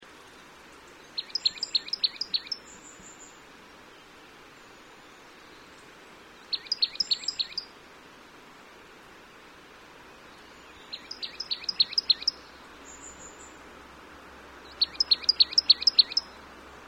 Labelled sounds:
Marsh Tit (Poecile palustris)
- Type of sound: song
- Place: Sant Andreu de la Vola, Osona, Catalunya, Spain
- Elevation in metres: 800
- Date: 2021-03-20 11:00